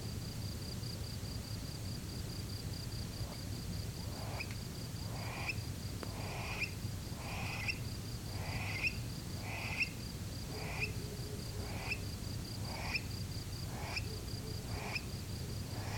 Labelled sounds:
Eurasian Stone-curlew (Burhinus oedicnemus)
- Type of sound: song